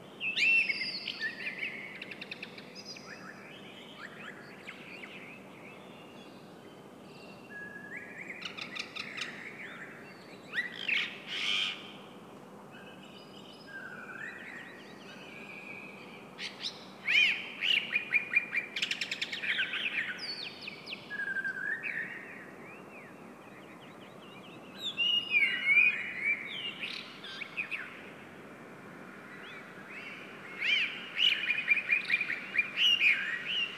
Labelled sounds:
Chinese Blackbird (Turdus mandarinus)